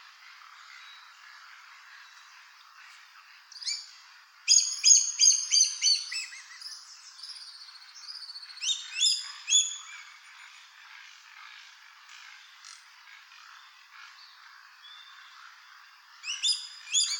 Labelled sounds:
Common Black Hawk (Buteogallus anthracinus)
- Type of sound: song